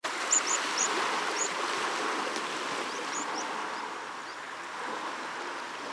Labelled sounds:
European Rock Pipit (Anthus petrosus)
- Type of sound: call, flight call
- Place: Władysławowo (near Wladyslawowo), Puck County, Pomeranian Voivodeship, Poland
- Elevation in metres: 0
- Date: 2014-10-10 14:00